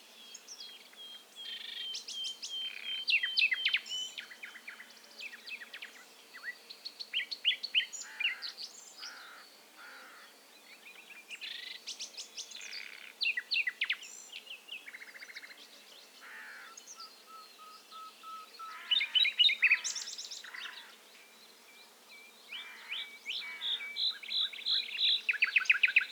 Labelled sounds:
Common Nightingale (Luscinia megarhynchos)
- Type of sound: song